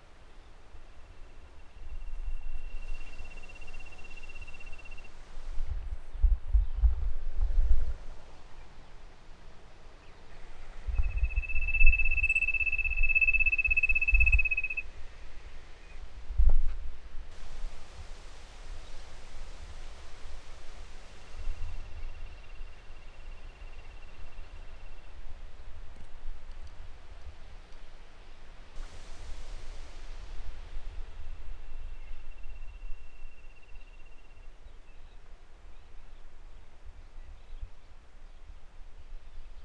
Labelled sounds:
Spotted Nothura (Nothura maculosa)
- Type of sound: song